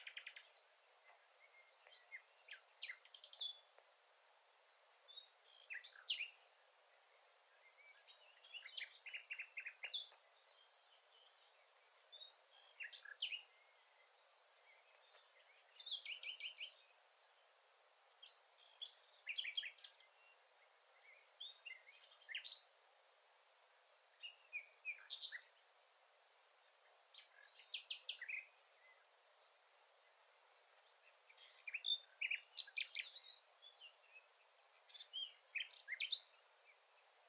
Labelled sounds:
Common Nightingale (Luscinia megarhynchos)
- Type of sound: song